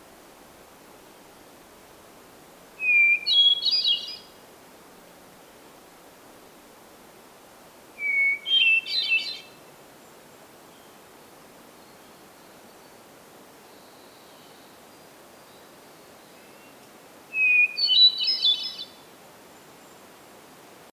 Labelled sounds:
Hermit Thrush (Catharus guttatus)
- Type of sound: song